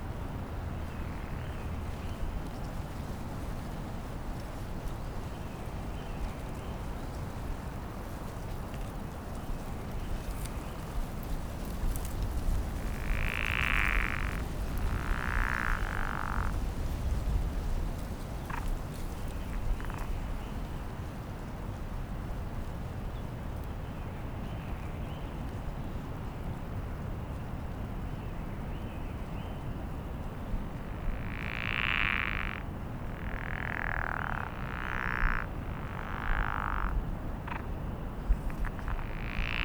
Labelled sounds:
Pickerel Frog (Lithobates palustris)
- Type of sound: advertisement call